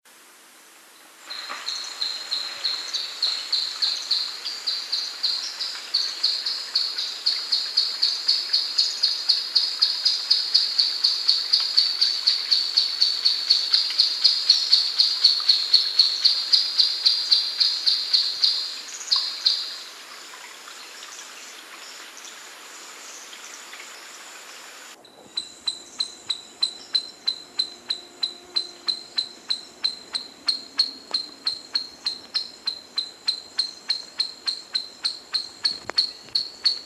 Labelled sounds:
Plain-winged Woodcreeper (Dendrocincla turdina)
- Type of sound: song
- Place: CEPLAC Una, Una, Bahia, Brazil
- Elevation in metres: 80
- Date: 2008-06-22 10:20
- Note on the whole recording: DCB 621-14B, natural and after play-back